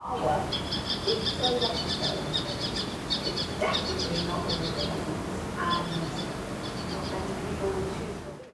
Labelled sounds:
Little Owl (Athene noctua)
- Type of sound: call
- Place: Luz de Tavira (near Luz (Luz de Tavira)), Tavira, Faro, Portugal
- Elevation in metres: 40
- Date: 2023-08-09 00:03